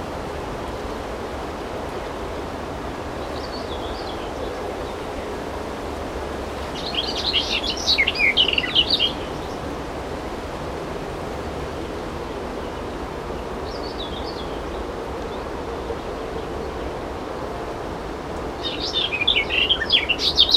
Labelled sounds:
Garden Warbler (Sylvia borin)
- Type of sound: song